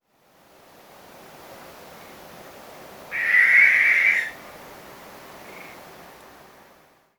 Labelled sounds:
Western Barn Owl (Tyto alba)
- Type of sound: call
- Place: Marjal dels Moros (Sagunt), Valencia, Comunidad Valenciana, Spain
- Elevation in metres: 0
- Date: 2020-06-09 03:26
- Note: Grabación realizada en las proximidades del nido, en un entorno de campos abandonados con árboles diseminados, cerca de una pequeña balsa de agua con carrizos y Tamarix